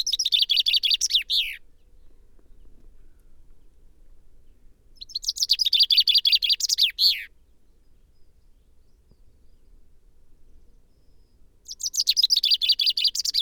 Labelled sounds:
Common Chaffinch (Fringilla coelebs)